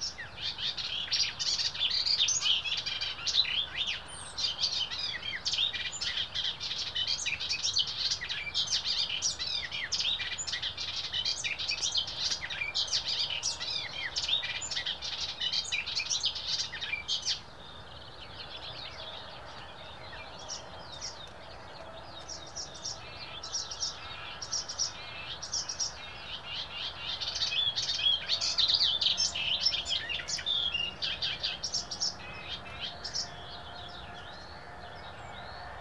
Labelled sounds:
Melodious Warbler (Hippolais polyglotta)